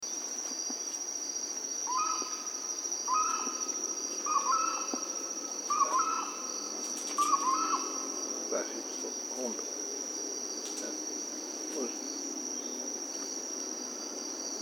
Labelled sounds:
Green Junglefowl (Gallus varius)
- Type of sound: call
- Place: Km 70, Lewa-Waikabubak Hwy, Sumba, Indonesia
- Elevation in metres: 500
- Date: 2012-08-11 07:10
- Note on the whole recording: Location is approximate. Two cuts joined together